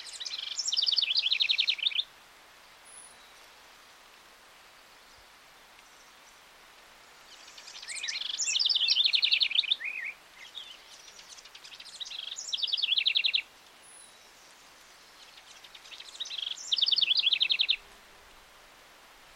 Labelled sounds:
House Wren (Troglodytes aedon)
- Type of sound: song